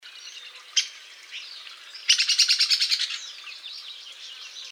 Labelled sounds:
Ladder-backed Woodpecker (Dryobates scalaris)
- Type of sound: call
- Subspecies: cactophilus
- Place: Portal, Arizona, United States
- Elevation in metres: 1400
- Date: 2015-06-08 12:57